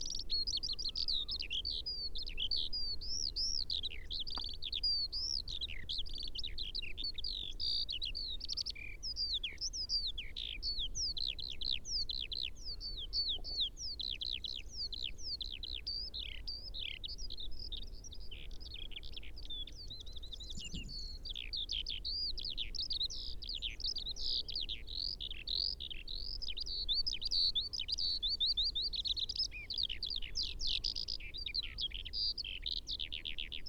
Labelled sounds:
Eurasian Skylark (Alauda arvensis)
- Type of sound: song